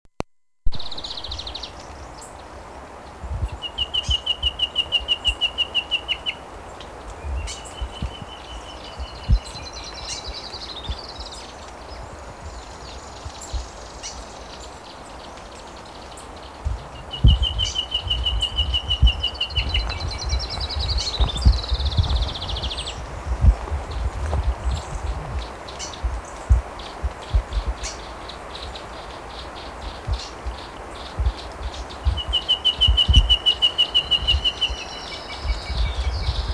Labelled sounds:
Rufous-breasted Antpitta (Grallaricula leymebambae)
- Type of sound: Song
- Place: Esperanza, Manu Road, Cusco, Peru
- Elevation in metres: 2705
- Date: 2009-06-15 07:05